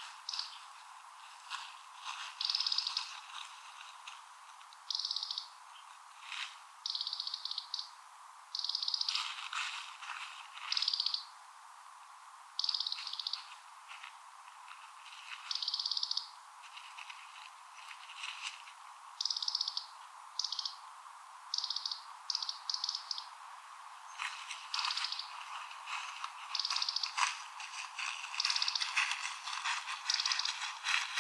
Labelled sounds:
Red-breasted Flycatcher (Ficedula parva)
- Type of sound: call